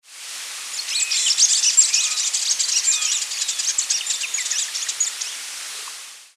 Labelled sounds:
Cinereous Warbling Finch (Microspingus cinereus)
- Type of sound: song
- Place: Acambuco, Tartagal, Salta, Argentina
- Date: 2005-09-10